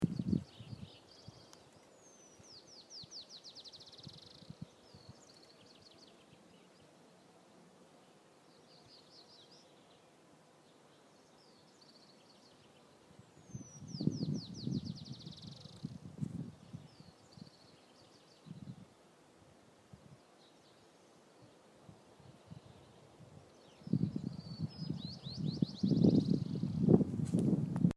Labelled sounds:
Black-chinned Sparrow (Spizella atrogularis)
- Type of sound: song
- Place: Hualapai Mountains, Mohave County, Arizona, United States
- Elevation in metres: 2200
- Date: 2015-05-24 09:00
- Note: The bird was singing from about 30 ft up a ponderosa pine at the very top and about 40 ft from me. Recording is unmodified. Habitat of mixed ponderosa, doug fir and gambel's oak. Weather was overcast to partly sunny with not much wind, temps around 60F. There were other countersinging BCSPs nearby